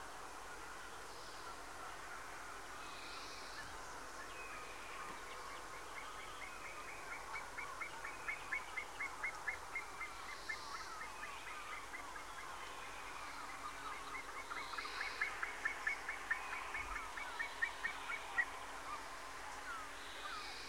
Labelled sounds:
White-tailed Eagle (Haliaeetus albicilla)
- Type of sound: call